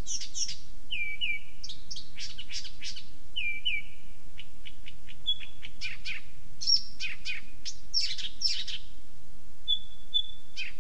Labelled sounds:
Blyth's Reed Warbler (Acrocephalus dumetorum)
- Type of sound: song